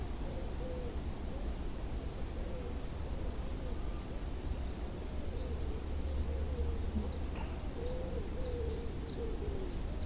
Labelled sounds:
Spotted Flycatcher (Muscicapa striata)
- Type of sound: call
- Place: Bourtange, Markegenotenweg (near Bourtange), Westerwolde, Groningen, Netherlands
- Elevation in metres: 0
- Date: 2022-08-03 07:03